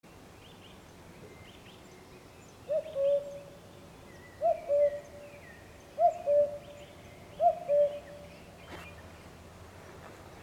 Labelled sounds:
Common Cuckoo (Cuculus canorus)
- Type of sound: song
- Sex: male
- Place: Sym, Astara, Azerbaijan
- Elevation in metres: 500
- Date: 2019-04-16 19:00